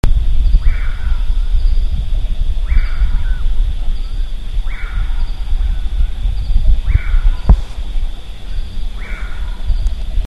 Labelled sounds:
Pauraque (Nyctidromus albicollis)
- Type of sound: call
- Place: PROCOSARA, PN San Rafael, Paraguay
- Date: 2007-09-29 20:00